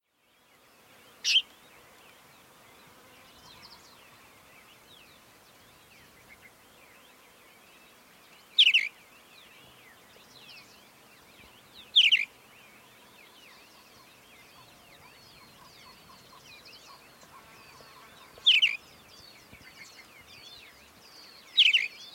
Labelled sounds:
Blackstart (Oenanthe melanura)
- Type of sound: call, song
- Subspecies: neumanni
- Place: Ayn Hamran, Dhofar Governorate, Oman
- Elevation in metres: 110
- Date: 2017-11-24 08:00
- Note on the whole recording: Bird perched just above me, exposed at the top of a tree. Same bird than XC395542. Recording equipment : Olympus LS-12 + Sennheiser ME66 Sound editing : Light high pass filtering with Audacity